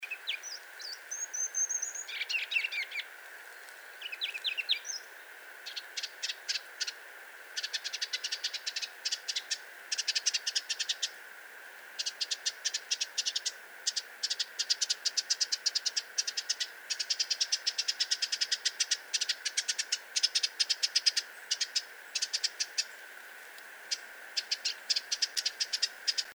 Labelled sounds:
Ruby-crowned Kinglet (Corthylio calendula)
- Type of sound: alarm call
- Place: Huntingdon Valley, PA, United States
- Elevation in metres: 50
- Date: 2013-04-14 09:00